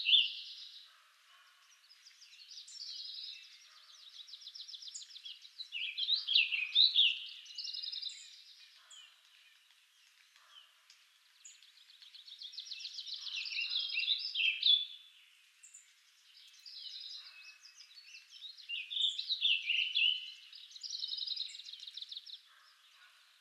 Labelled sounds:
Warbling Vireo (Vireo gilvus)
- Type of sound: song